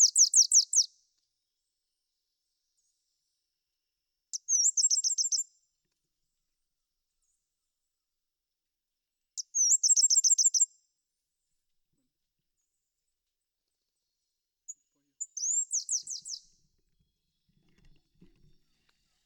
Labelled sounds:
Rufous-capped Brushfinch (Atlapetes pileatus)
- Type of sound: song